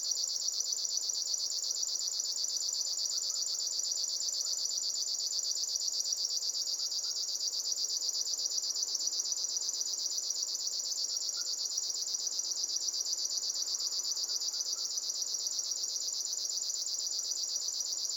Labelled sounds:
River Warbler (Locustella fluviatilis)
- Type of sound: song